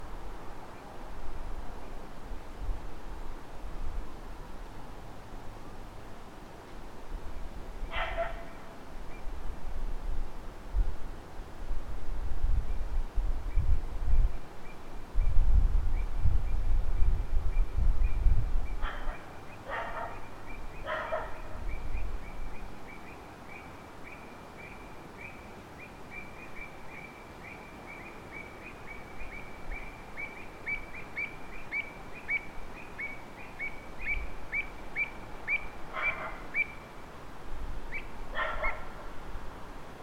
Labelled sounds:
Pied Avocet (Recurvirostra avosetta)
- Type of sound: nocturnal flight call
- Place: Great Britain (near London), Greater London, England, United Kingdom
- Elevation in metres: 70
- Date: 2021-02-25 21:18